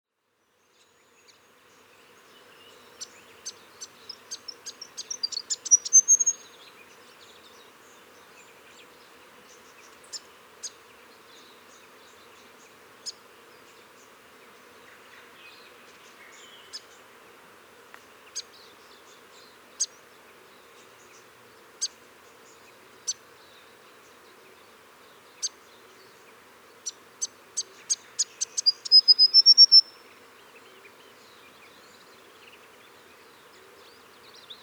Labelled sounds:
Grey Fantail (Rhipidura albiscapa)
- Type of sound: song
- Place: Latrobe, Latrobe Council, Tasmania, Australia
- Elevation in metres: 10
- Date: 2019-10-03 09:00